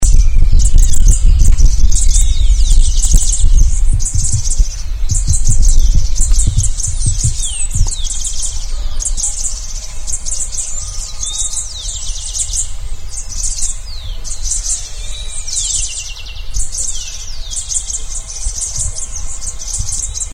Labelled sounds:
Lesser Violetear (Colibri cyanotus)
- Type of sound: song
- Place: San Bernardo (Cundinamarca), Colombia
- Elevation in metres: 2500
- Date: 2008-08-03 07:05